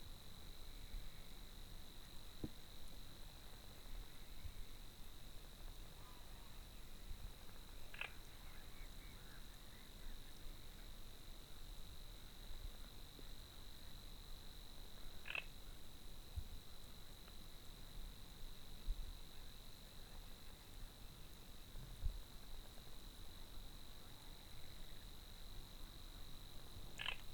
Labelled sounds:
Baillon's Crake (Zapornia pusilla)